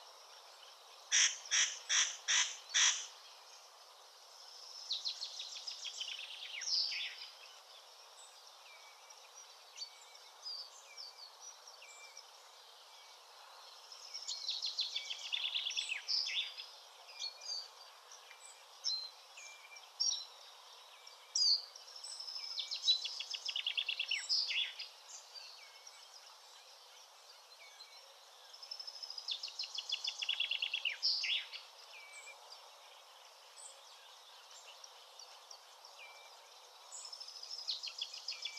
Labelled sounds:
Spotted Nutcracker (Nucifraga caryocatactes)